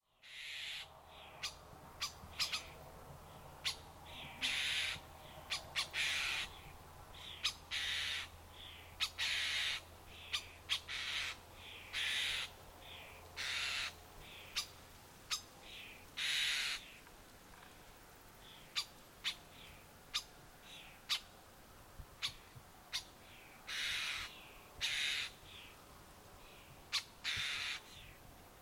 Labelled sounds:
Common Starling (Sturnus vulgaris)
- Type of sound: alarm call, call
- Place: Balkhash District, Almaty Province, Kazakhstan
- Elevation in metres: 360
- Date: 2017-07-02 05:30
- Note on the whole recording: Adult returning to nest site with food and calling after landing, beak stuffed with food